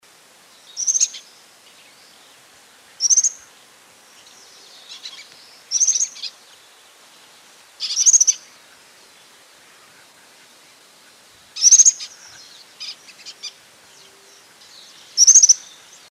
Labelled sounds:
Tropical Kingbird (Tyrannus melancholicus)
- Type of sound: call
- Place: Saipina, Santa Cruz, Bolivia
- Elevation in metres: 1380
- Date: 2021-02-26 16:31
- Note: DCB 831-22a